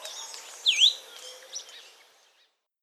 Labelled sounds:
Thick-billed Euphonia (Euphonia laniirostris)
- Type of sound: call
- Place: Mana Dulce, Cundinamarca, Colombia
- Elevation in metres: 380
- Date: 2018-07-23 13:30